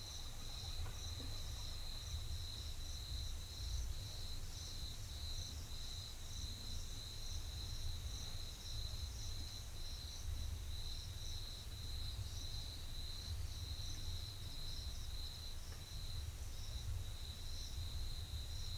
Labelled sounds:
Three-banded Courser (Rhinoptilus cinctus)